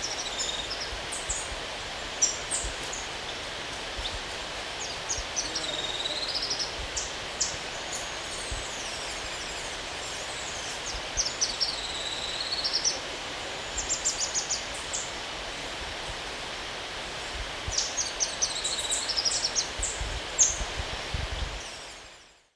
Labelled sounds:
Foothill Elaenia (Myiopagis olallai)